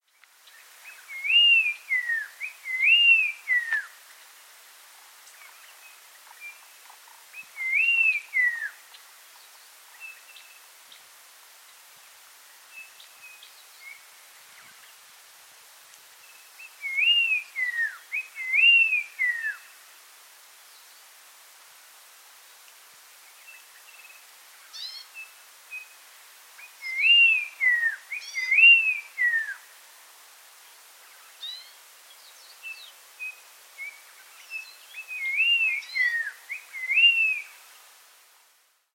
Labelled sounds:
Black-crowned Tchagra (Tchagra senegalus)
- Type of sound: song
- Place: Shaw Park, Bathurst District, Eastern Cape, South Africa
- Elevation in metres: 70
- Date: 2020-06-16 11:45
- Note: Calling from fairly open wooded habitat